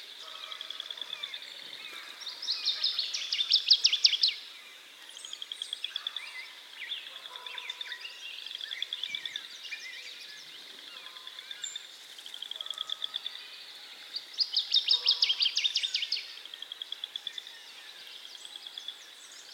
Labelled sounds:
Northern Waterthrush (Parkesia noveboracensis)
- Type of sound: song